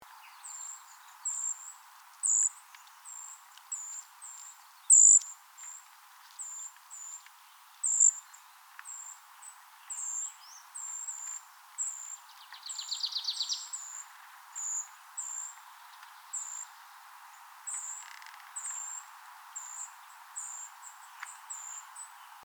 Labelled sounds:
Brown Creeper (Certhia americana)
- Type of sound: call
- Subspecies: albescens
- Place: Barfoot Park, Cochise Co., Arizona, United States
- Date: 2009-05-20 09:30